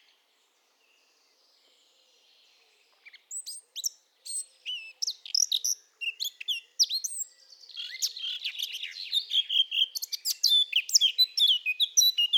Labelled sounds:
Eurasian Blackcap (Sylvia atricapilla)
- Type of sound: song